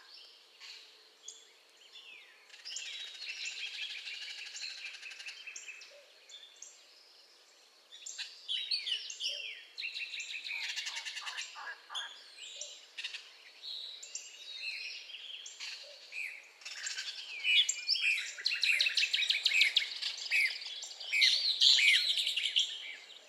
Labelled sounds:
Streak-backed Oriole (Icterus pustulatus)